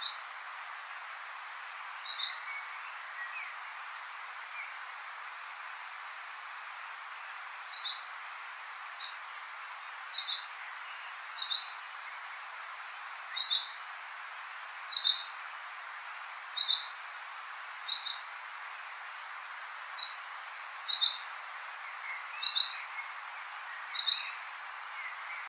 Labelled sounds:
Common Chaffinch (Fringilla coelebs)
- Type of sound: call